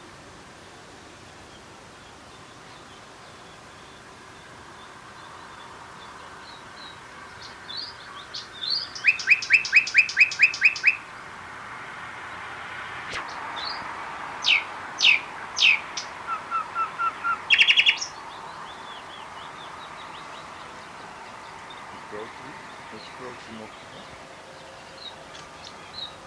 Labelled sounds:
Thrush Nightingale (Luscinia luscinia)
- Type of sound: song